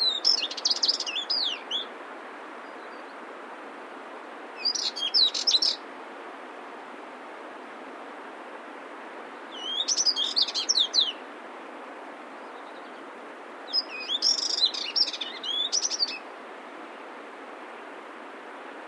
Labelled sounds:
Spectacled Warbler (Curruca conspicillata)
- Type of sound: song